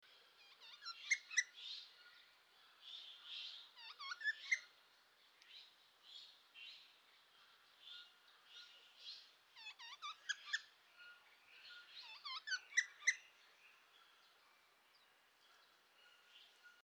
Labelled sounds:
Reeves's Pheasant (Syrmaticus reevesii)
- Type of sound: call
- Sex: male
- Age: adult
- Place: 北京动物园, Beijing Zoo, Beijing, Bei Jing Shi, China
- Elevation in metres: 50
- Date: 2023-08-06 08:03
- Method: in net